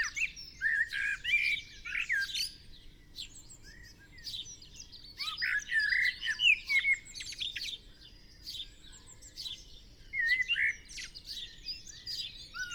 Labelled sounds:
Common Blackbird (Turdus merula)
- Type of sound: song